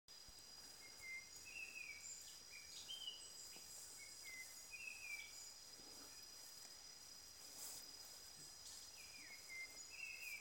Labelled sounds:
Orange Ground Thrush (Geokichla gurneyi)
- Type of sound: call
- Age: adult
- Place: magoebaskloof Hotel, Tzaneen, Limpopo, South Africa
- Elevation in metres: 1400
- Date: 2021-12-02 08:00
- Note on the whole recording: Recorded with RecForce app